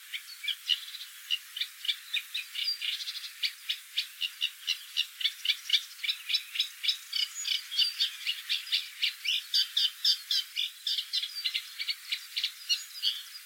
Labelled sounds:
Eurasian Reed Warbler (Acrocephalus scirpaceus)
- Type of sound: song
- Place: Amsterdam, Amsterdam, Noord-Holland, Netherlands
- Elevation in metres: 0
- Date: 2012-05-04 13:00